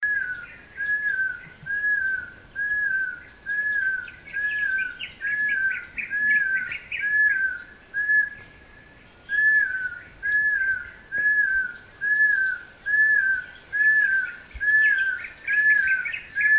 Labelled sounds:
Barred Long-tailed Cuckoo (Cercococcyx montanus)
- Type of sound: song
- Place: Bwindi Impenetrable National Park, Kabale, Western Region, Uganda
- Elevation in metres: 2300
- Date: 2020-03-04 10:00